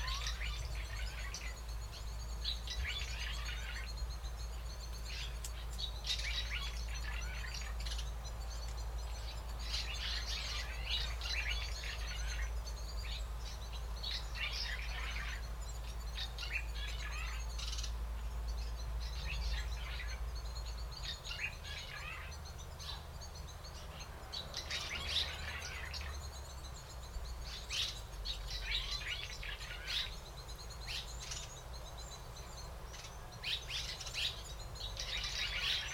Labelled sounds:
Red-rumped Swallow (Cecropis daurica)